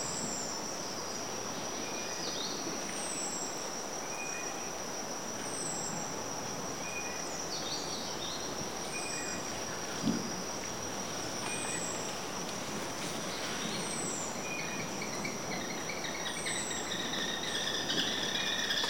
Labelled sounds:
Plain-brown Woodcreeper (Dendrocincla fuliginosa)
- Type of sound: song